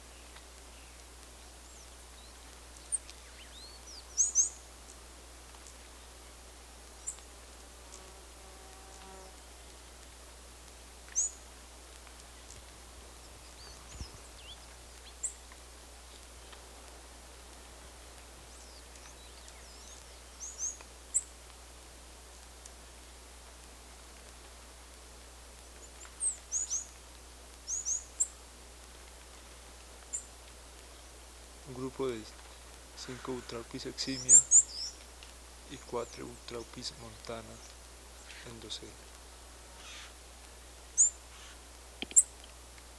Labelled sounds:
Black-chested Mountain Tanager (Cnemathraupis eximia)